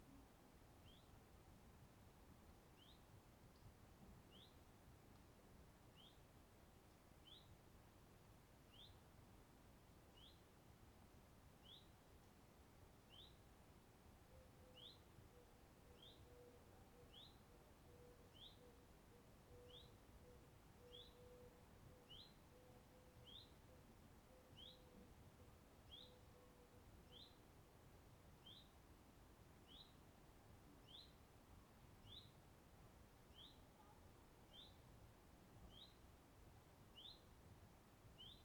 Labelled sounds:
Common Chiffchaff (Phylloscopus collybita)
- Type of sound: call, song, subsong
- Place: Bobingen / Schwettinger -in Bayern, Germany
- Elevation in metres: 516
- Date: 2022-07-17